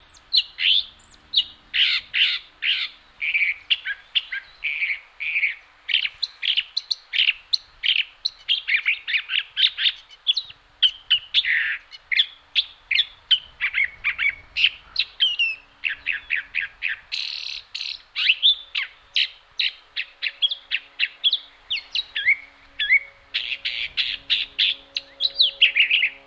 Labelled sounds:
California Thrasher (Toxostoma redivivum)
- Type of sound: song
- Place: Anza-Borrego desert, CA, United States
- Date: 2007-02-20 08:40
- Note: ID certainty 100%. (Archiv. tape 500 side A track 482 seq. A)